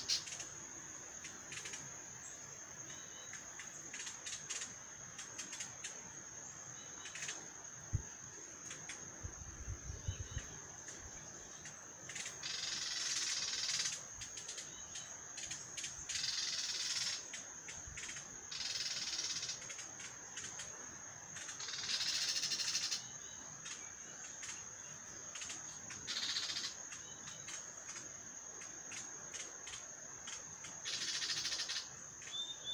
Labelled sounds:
Bay Wren (Cantorchilus nigricapillus)
- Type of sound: call